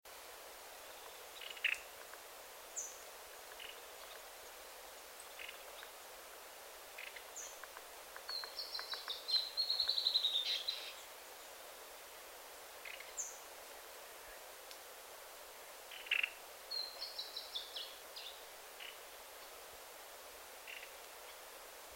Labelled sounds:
Bertoni's Antbird (Drymophila rubricollis)
- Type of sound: song
- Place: Ribeirão Quati, Parque Nacional da Serra do Itajaí, Indaial, Santa Catarina, Brazil
- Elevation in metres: 600
- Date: 2009-06-12